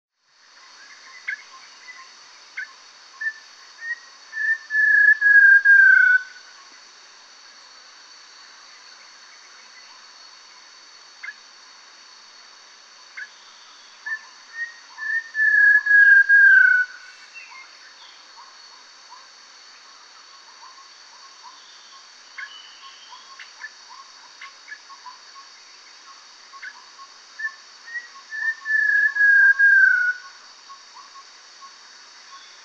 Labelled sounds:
Red-tailed Bristlebill (Bleda syndactylus)
- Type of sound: song
- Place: Mad Man's crossing, Jimbe drainage, North-western province, Zambia
- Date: 2019-09-22 11:30